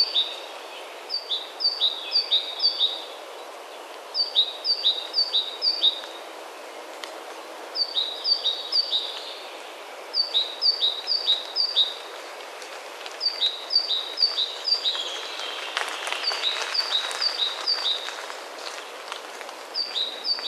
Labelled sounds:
Great Tit (Parus major)
- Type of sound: song